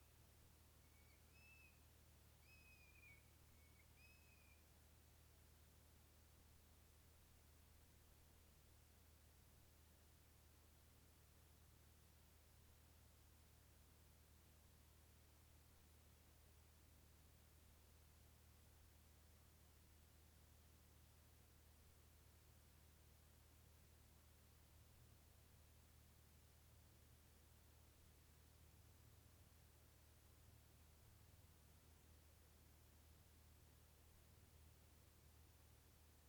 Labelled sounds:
European Golden Plover (Pluvialis apricaria)